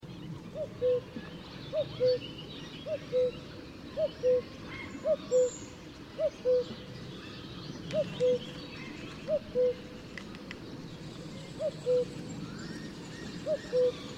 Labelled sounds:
Common Cuckoo (Cuculus canorus)
- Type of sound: song
- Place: Birieux, Ain, Auvergne-Rhône-Alpes, France
- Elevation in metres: 280
- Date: 2018-05-26 07:30